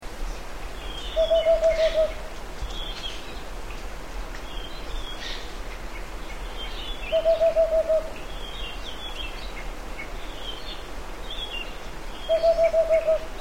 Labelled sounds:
White-throated Screech Owl (Megascops albogularis)
- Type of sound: duet, song
- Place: Chojña Khota, first lower camp; near Inquisivi, La Paz 3100 -, Bolivia
- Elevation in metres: 3200
- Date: 1993-11-25 19:05